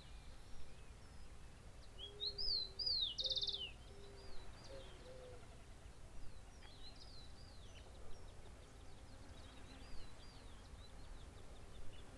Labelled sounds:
Rufous-collared Sparrow (Zonotrichia capensis)
- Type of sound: song